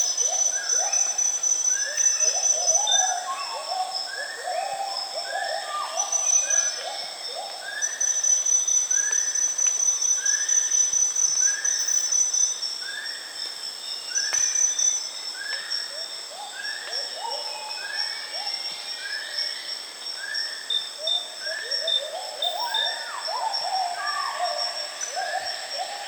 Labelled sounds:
Rufous-collared Kingfisher (Actenoides concretus)
- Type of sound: song